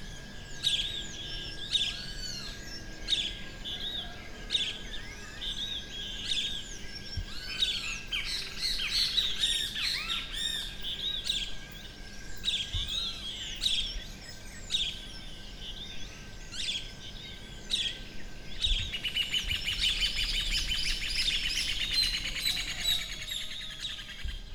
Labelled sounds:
Boat-billed Flycatcher (Megarynchus pitangua)
- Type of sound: call